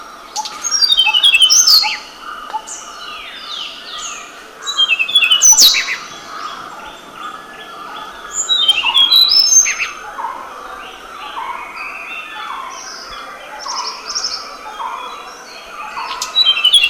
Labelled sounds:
Tickell's Blue Flycatcher (Cyornis tickelliae)
- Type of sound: song
- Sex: male
- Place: Udawattakele, Kandy, Sri Lanka
- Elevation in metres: 600
- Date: 2007-03-15 17:00
- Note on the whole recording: One male a few m up in tree, along road to Forest Office